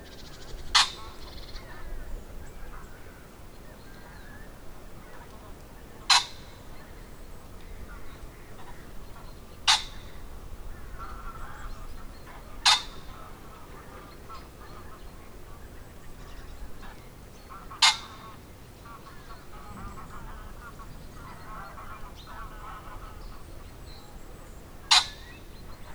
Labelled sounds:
Common Pheasant (Phasianus colchicus)
- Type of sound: call
- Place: Biharugra, Sarkad District, Békés County, Hungary
- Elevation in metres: 90
- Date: 2014-10-30 08:00